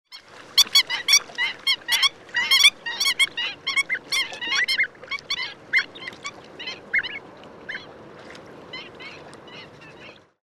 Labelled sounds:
Black-winged Stilt (Himantopus himantopus)
- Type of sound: call
- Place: Walvisbay area, Namibia
- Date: 2016-11-07 17:30